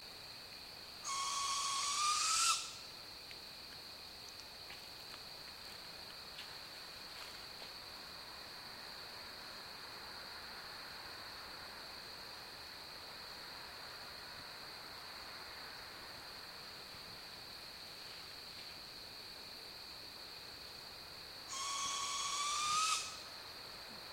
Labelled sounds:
Barred Owl (Strix varia)
- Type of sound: begging call
- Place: West Mount Vernon, Kennebec County, Maine, United States
- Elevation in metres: 110
- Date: 2014-08-17 20:48
- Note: Fledgling barred owl in a mixed deciduous forest. Initially heard at dusk through an open screen door. The bird already has a barred chest and looks very similar to an adult. Equipment: Olympus LS-10 with a Sennheiser MKE-400 short shotgun microphone. Modifications to the file: cropped